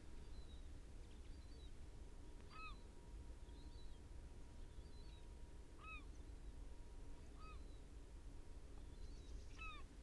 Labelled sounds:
European Herring Gull (Larus argentatus)